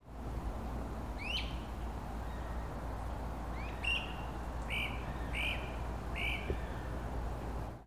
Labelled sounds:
Great Crested Flycatcher (Myiarchus crinitus)
- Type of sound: song
- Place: Loxahatchee NWR, Palm Beach County, Florida, United States
- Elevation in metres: 10
- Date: 2016-04-26 06:15
- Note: Singing from the top of a tree about 50 feet away